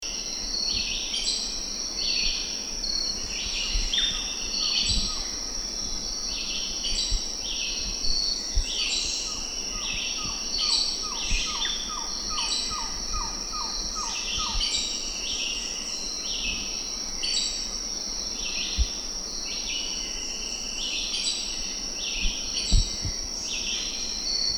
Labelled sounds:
Black-necked Aracari (Pteroglossus aracari)
- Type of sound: call
- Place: Porto Seguro, Bahia, Brazil
- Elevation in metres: 80
- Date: 2012-10-20 06:30
- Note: FNJV 29853 - Casa da Floresta